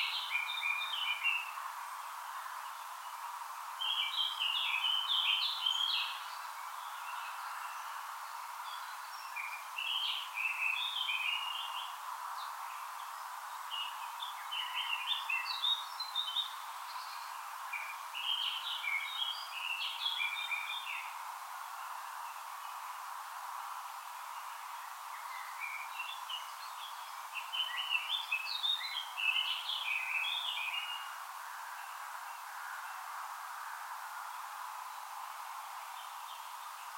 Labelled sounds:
Eurasian Blackcap (Sylvia atricapilla)
- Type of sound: song